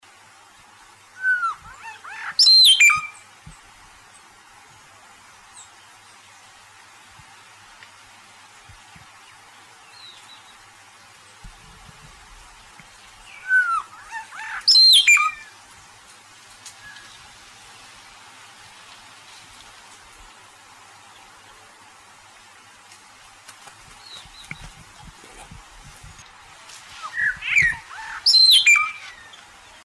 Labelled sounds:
Golden-winged Cacique (Cacicus chrysopterus)
- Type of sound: song
- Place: Reserva Iberá, San Martín Department, Corrientes, argentina, Argentina
- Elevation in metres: 70
- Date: 1999-09-26 10:00